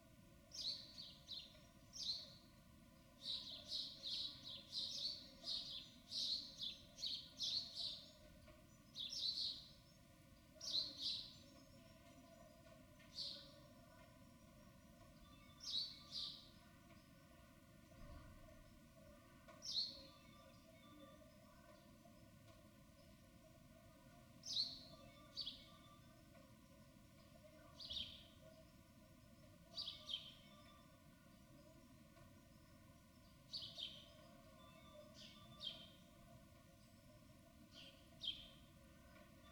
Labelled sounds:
House Sparrow (Passer domesticus)